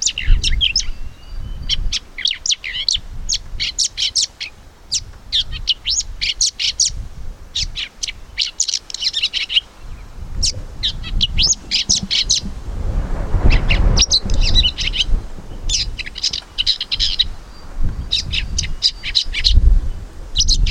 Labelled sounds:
Melodious Lark (Mirafra cheniana)